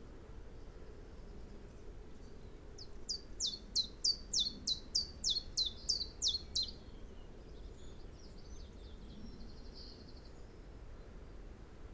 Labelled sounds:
Common Chiffchaff (Phylloscopus collybita)
- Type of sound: song